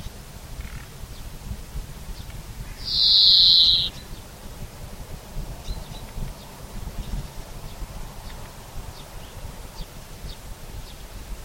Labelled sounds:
European Greenfinch (Chloris chloris)
- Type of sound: call